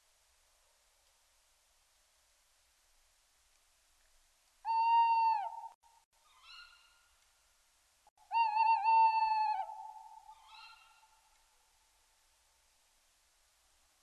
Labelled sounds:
Tawny Owl (Strix aluco)